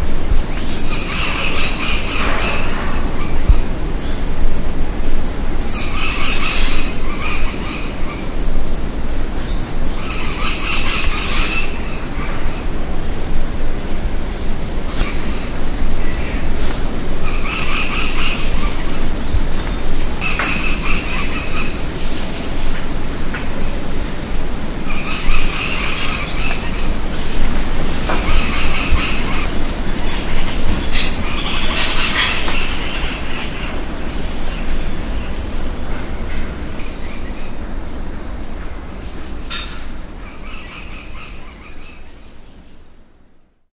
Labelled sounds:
Golden-tailed Parrotlet (Touit surdus)
- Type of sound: call